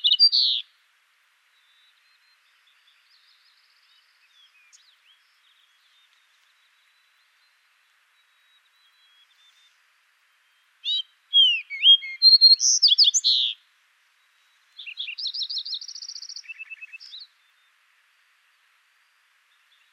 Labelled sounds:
Slate-colored Fox Sparrow (Passerella schistacea)
- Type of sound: song